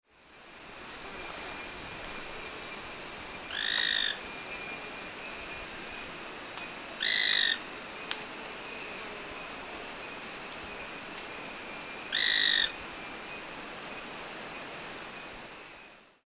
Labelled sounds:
Double-banded Pygmy Tyrant (Lophotriccus vitiosus)
- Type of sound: song
- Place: Roura, route forestière du placer Tibourou, French Guiana
- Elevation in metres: 30
- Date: 2010-09-16